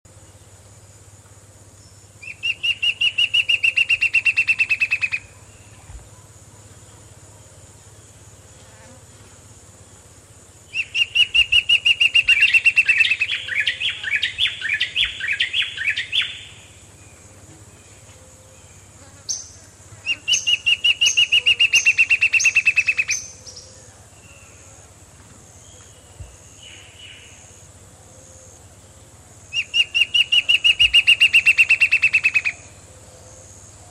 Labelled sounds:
Black-tailed Antbird (Myrmoborus melanurus)
- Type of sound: song
- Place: nr Cumaceba Lodge, S bank Amazon River, Peru
- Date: 2006-01-31